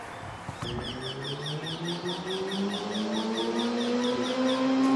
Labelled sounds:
Eurasian Wryneck (Jynx torquilla)
- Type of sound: song
- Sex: male
- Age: adult
- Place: Culoz, Ain, Auvergne-Rhône-Alpes, France
- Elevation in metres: 240
- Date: 2021-05-23 09:30